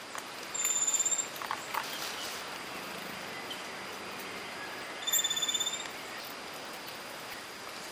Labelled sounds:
Chestnut-crowned Becard (Pachyramphus castaneus)
- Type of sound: song
- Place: Tremembé, São Paulo, Brazil
- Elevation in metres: 700
- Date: 2021-09-22 16:15